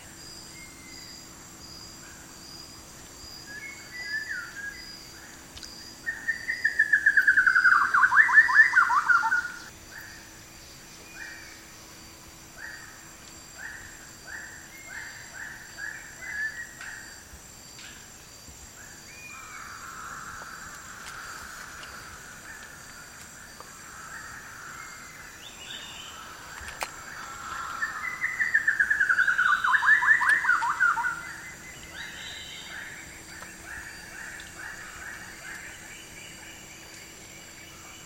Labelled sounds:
White-crowned Shama (Copsychus stricklandii)
- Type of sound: song
- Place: Tabin Wildlife Preserve, Lahad Datu, Sabah, Malaysia
- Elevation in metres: 280
- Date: 2013-08-24 17:00